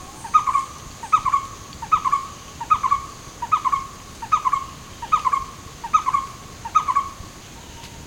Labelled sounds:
Moustached Barbet (Psilopogon incognitus)
- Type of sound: song
- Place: Khao Yai National Park, Trail 6, Thailand
- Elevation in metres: 780
- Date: 1983-03-10 10:30
- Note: One in evergreen forest along Mo Singto trail